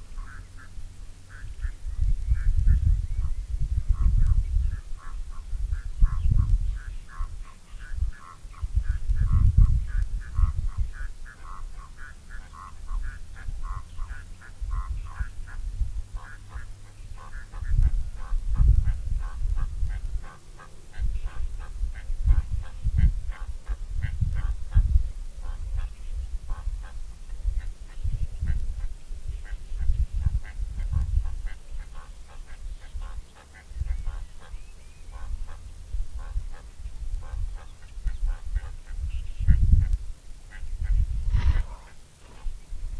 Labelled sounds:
Karoo Korhaan (Eupodotis vigorsii)
- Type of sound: call